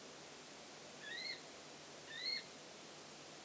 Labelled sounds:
Little Grebe (Tachybaptus ruficollis)
- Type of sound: flight call, nocturnal flight call
- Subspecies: ruficollis
- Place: Knott End-on-Sea, Fylde, Lancashire, England, United Kingdom
- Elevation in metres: 0
- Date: 2017-05-02 01:21